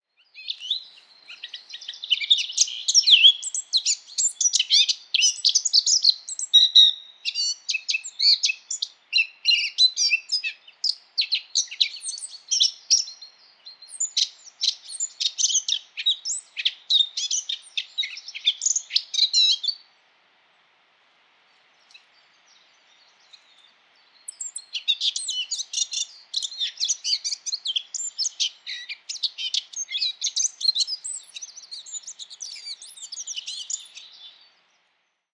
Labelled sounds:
Eurasian Blackcap (Sylvia atricapilla)
- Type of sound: song
- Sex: female
- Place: Bådahällan, Umeå Municipality, Västerbotten County, Sweden
- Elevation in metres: 0
- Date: 2023-05-10 08:00
- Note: SNR 51dB (ISO/ITU). Female singing